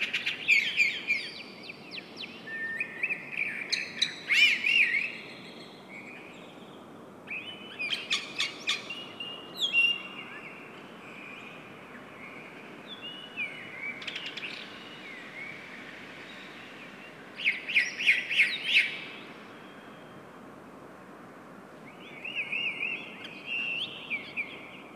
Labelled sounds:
Chinese Blackbird (Turdus mandarinus)